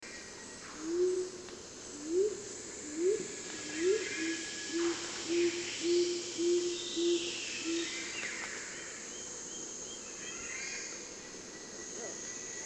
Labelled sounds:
Superb Fruit Dove (Ptilinopus superbus)
- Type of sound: song
- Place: Lake Eacham, Atherton Tableland Qld, Australia
- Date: 2011-12-21 15:46